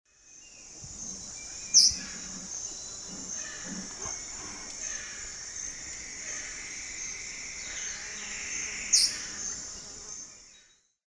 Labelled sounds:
American Pygmy Kingfisher (Chloroceryle aenea)
- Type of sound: call
- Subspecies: aenea
- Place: Sucumbíos: 'Sacha Lodge', n bank Río Napo, Ecuador
- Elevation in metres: 220